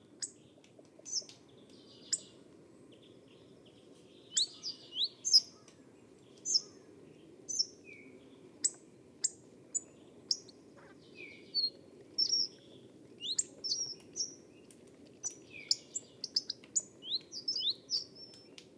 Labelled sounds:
Hawfinch (Coccothraustes coccothraustes)
- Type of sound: song